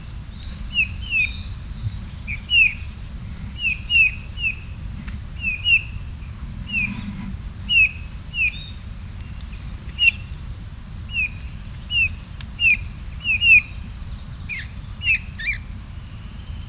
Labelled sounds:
Eurasian Bullfinch (Pyrrhula pyrrhula)